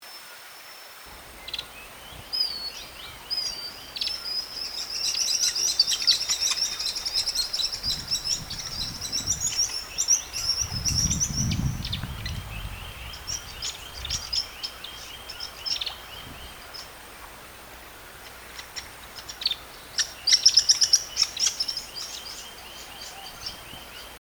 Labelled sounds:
Swallow-winged Puffbird (Chelidoptera tenebrosa)
- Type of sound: call
- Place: Cristalino Jungle Lodge, Alta Floresta, Mato Grosso, Brazil
- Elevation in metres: 260
- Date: 2018-10-14 10:00
- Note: A group of about 5 birds that all burst out of a tree overhanging the river and flew around for a few seconds before landing again